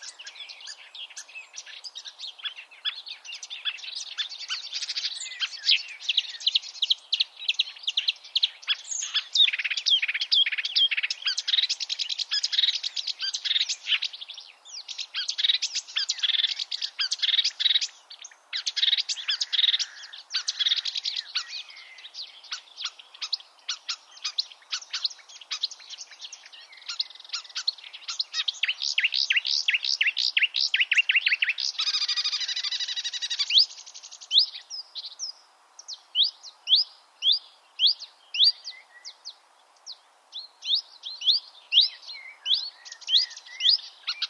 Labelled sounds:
Marsh Warbler (Acrocephalus palustris)
- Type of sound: song